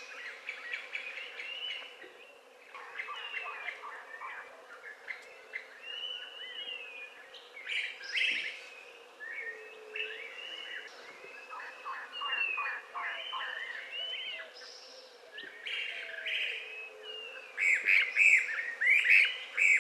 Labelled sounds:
Rufous-backed Thrush (Turdus rufopalliatus)